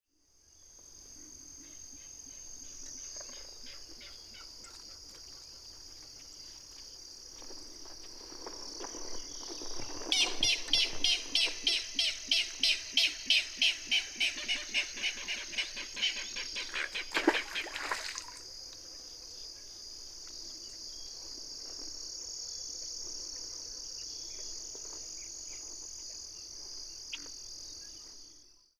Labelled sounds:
King Rail (Rallus elegans)
- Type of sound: duet
- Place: Ochopee, Collier County, Florida, United States
- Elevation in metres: 0
- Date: 2022-02-26 08:12